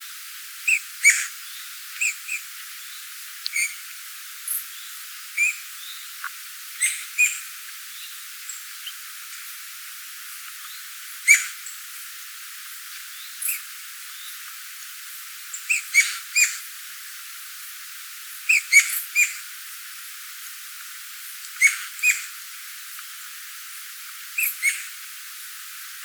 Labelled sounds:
Eurasian Bullfinch (Pyrrhula pyrrhula)
- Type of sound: subsong
- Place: Augsburg, Siebentischwald, (ObgaWe), Germany
- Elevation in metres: 500
- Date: 2013-08-08 08:00
- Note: in mixed forest - same birds as XC144506